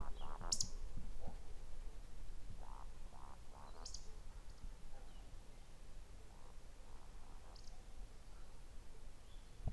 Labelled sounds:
Eurasian Woodcock (Scolopax rusticola)
- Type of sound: song
- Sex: male
- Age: adult
- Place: Mata do Estado, Portugal
- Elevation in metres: 300
- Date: 2024-01-25 18:55